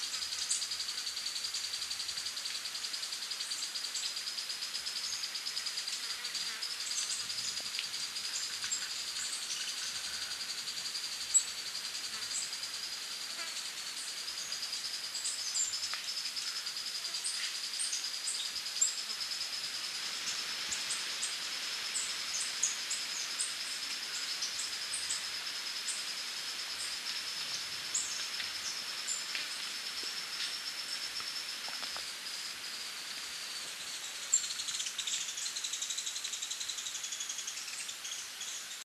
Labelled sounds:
Long-tailed Woodnymph (Thalurania watertonii)
- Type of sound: song